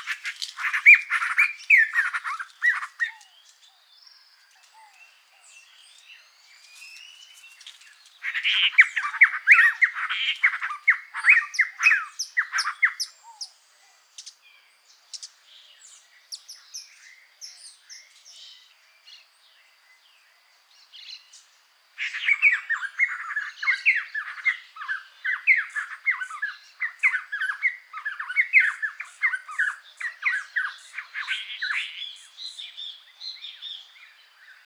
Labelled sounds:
Rufous-backed Wren (Campylorhynchus capistratus)